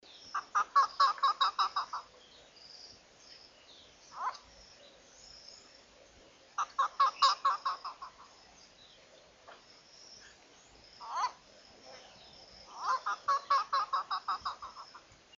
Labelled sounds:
Western Banded Snake Eagle (Circaetus cinerascens)
- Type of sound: Flight call
- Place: South Luangwa National Park Home, Zambia
- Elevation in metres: 510
- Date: 2006-01-24 08:30